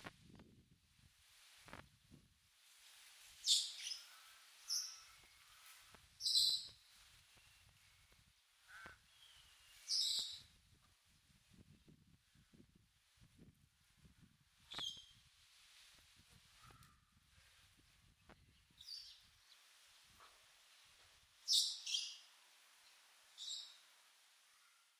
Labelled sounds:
Senegal Parrot (Poicephalus senegalus)
- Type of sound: call